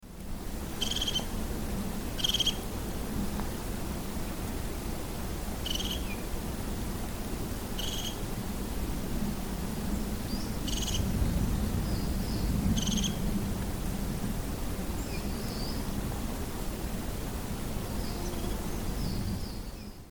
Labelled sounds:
European Crested Tit (Lophophanes cristatus)
- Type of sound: call
- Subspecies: mitratus
- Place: Haut-Jura, Ain, France
- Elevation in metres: 1370
- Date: 2011-07-26 10:00